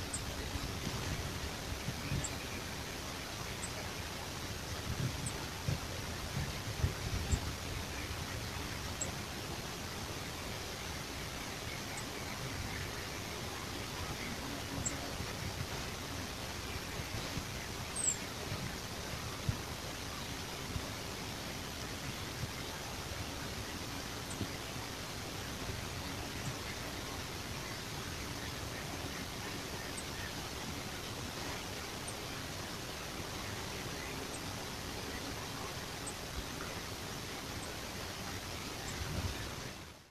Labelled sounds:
Cirl Bunting (Emberiza cirlus)